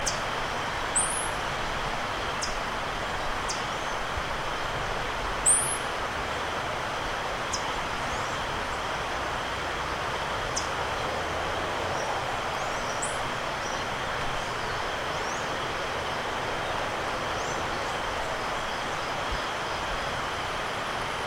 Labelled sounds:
Paradise Tanager (Tangara chilensis)
- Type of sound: call
- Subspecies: chilensis
- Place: El Padmi / Zamora Chinchipe, Ecuador
- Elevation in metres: 800
- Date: 2011-06-07